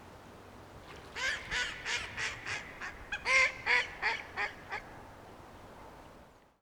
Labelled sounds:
Mallard (Anas platyrhynchos)
- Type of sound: call
- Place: Brzeg, powiat brzeski, Opolskie, Poland
- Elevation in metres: 140
- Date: 2021-01-16 9:55